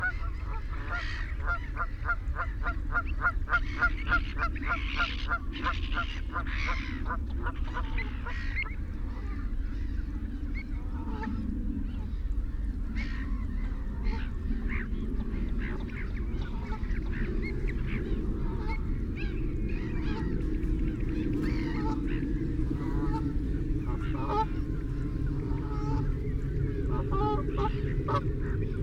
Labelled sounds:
Black-headed Gull (Chroicocephalus ridibundus)
- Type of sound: call
- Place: Suffolk Coastal District, Suffolk, England, United Kingdom
- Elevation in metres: 0
- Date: 2005-04-25 18:27